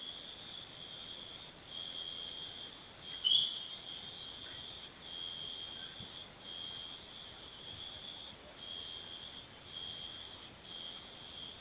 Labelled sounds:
Scale-crested Pygmy Tyrant (Lophotriccus pileatus)
- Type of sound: call
- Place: Santa María, Boyacá, Colombia
- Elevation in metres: 1000
- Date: 2017-05-13 07:14